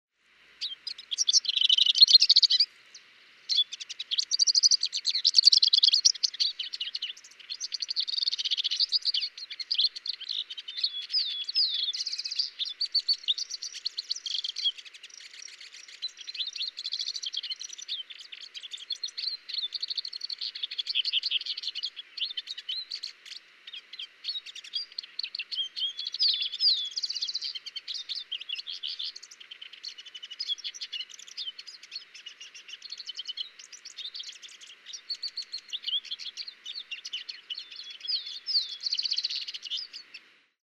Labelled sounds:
Black-chinned Siskin (Spinus barbatus)
- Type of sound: song
- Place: Termas de Chillan, VIII Región, Chile
- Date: 2018-12-01 19:00